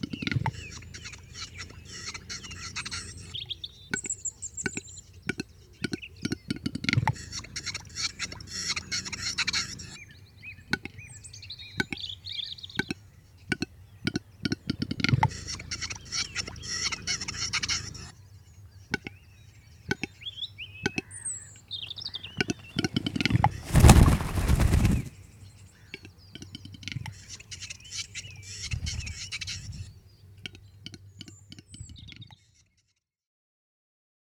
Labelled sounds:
Western Capercaillie (Tetrao urogallus)
- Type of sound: song